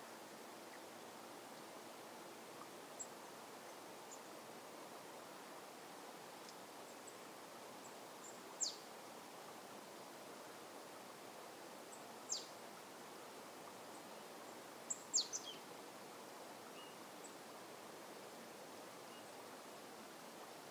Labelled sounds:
Marsh Tit (Poecile palustris)
- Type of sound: call